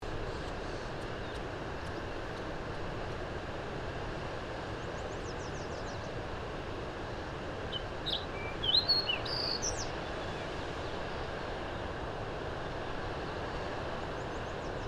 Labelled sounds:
Slate-colored Fox Sparrow (Passerella schistacea)
- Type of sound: song, loud stream noise
- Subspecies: schistacea
- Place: Headwaters of Lamoille Canyon, Ruby Mountains, Elko County, Nevada, United States
- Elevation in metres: 2685
- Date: 2022-06-23 06:00